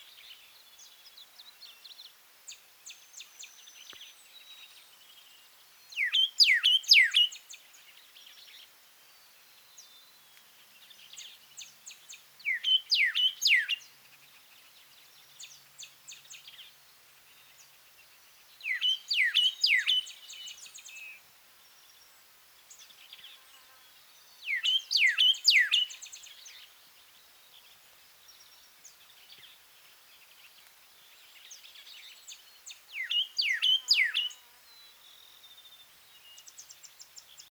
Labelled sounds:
Pyrrhuloxia (Cardinalis sinuatus)
- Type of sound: song